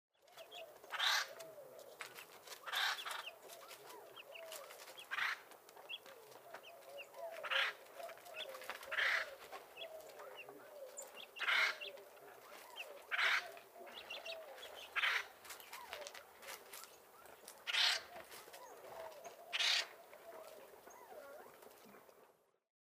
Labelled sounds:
Acorn Woodpecker (Melanerpes formicivorus)
- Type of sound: call
- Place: Davis Mountains State Park, Jeff Davis Co, Texas, United States
- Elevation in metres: 1500
- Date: 2012-04-04 16:05